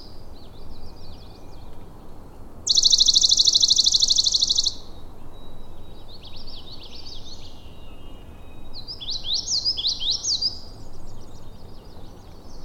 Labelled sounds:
Swamp Sparrow (Melospiza georgiana)
- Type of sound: song